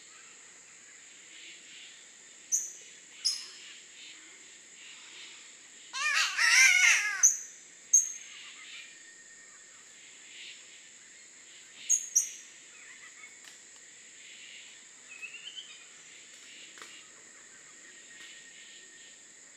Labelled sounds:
Spotted Catbird (Ailuroedus maculosus)